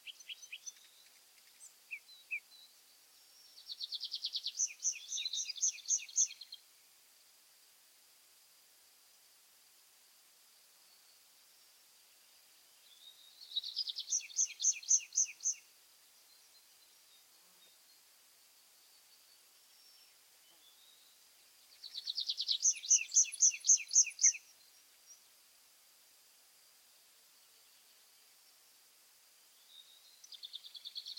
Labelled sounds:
Semicollared Flycatcher (Ficedula semitorquata)
- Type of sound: song